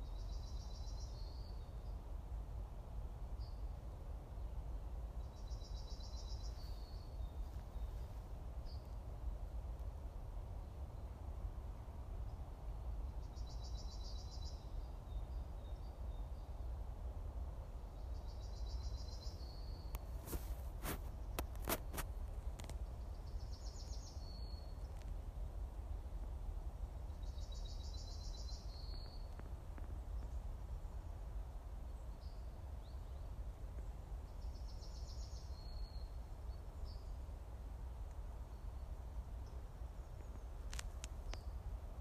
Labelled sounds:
Yellowhammer (Emberiza citrinella)